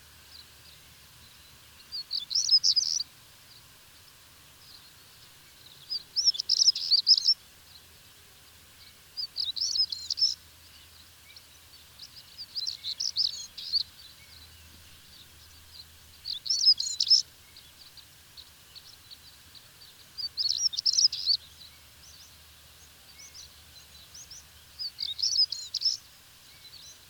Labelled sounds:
European Stonechat (Saxicola rubicola)
- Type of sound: song